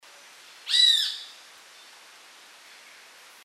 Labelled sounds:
Great Kiskadee (Pitangus sulphuratus)
- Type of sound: call
- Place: Meerzorg, Meerzorg, Commewijne, Suriname
- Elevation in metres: 10
- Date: 2017-11-17 14:40